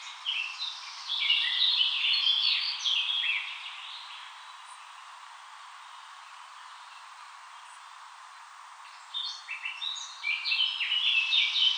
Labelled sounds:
Eurasian Blackcap (Sylvia atricapilla)
- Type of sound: song